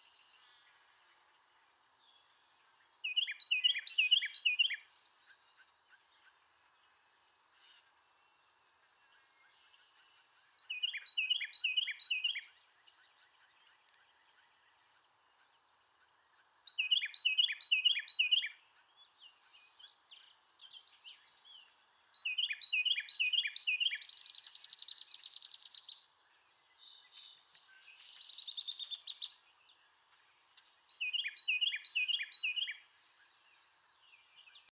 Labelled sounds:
Carolina Wren (Thryothorus ludovicianus)
- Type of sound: song